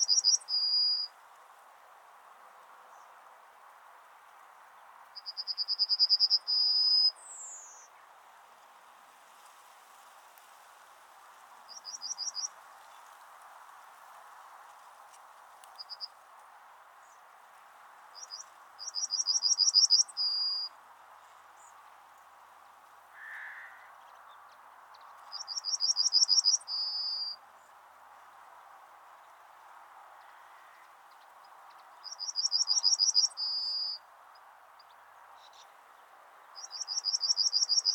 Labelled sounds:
Yellowhammer (Emberiza citrinella)